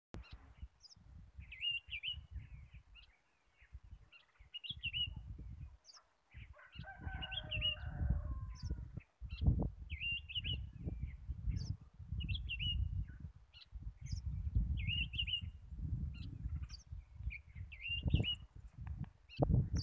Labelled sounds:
White-browed Scrub Robin (Cercotrichas leucophrys)
- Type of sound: call
- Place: kwakilusu, oloitoktok, Kenya
- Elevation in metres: 1400
- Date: 2017-10-02 08:42
- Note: a single bird calling on top of a tree